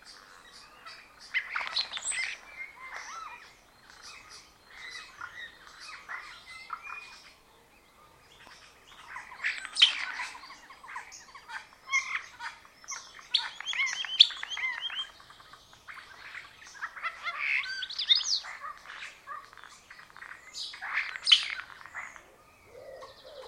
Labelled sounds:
Common Starling (Sturnus vulgaris)
- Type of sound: song